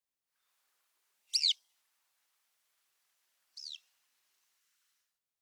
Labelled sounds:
Richard's Pipit (Anthus richardi)
- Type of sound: call, flight call, trekroep
- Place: Groesbeek, Groesbeek, Gelderland, Netherlands
- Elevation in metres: 20
- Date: 2014-10-08 08:00